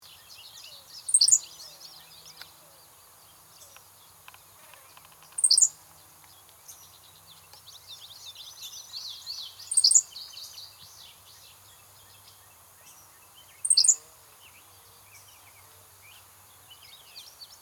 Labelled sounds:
Henslow's Sparrow (Centronyx henslowii)
- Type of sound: song
- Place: Tama (near Burlington), Des Moines, Iowa, United States
- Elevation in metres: 220
- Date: 2023-07-29 09:00